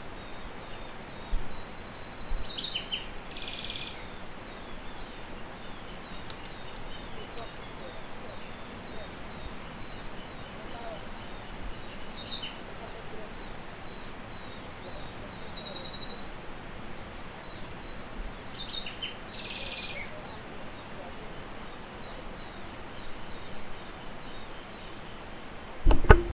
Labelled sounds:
Cinnamon Becard (Pachyramphus cinnamomeus)